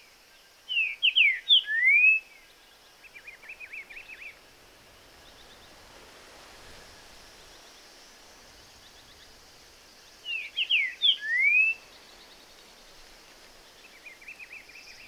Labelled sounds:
Green-winged Saltator (Saltator similis)
- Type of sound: song